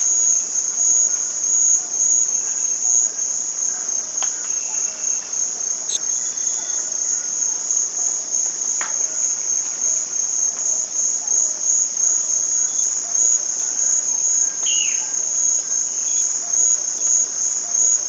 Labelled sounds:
Golden-headed Manakin (Ceratopipra erythrocephala)
- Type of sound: call